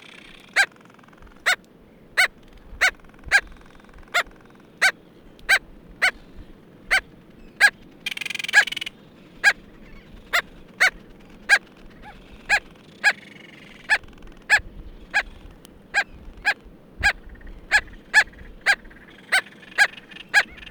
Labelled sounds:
Bridled Tern (Onychoprion anaethetus)
- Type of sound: call